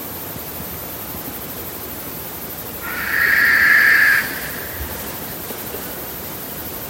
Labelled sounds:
Australian Masked Owl (Tyto novaehollandiae)
- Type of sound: call
- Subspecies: novaehollandiae
- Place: Gellibrand, Colac Otway Shire, Victoria, Australia
- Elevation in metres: 240
- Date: 2021-12-11 00:16
- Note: Approximate location